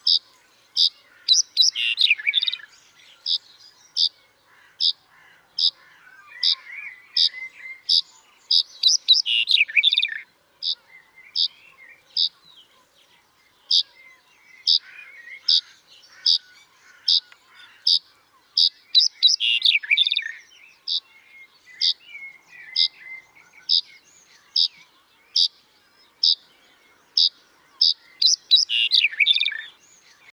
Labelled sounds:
Black-headed Bunting (Emberiza melanocephala)
- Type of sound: song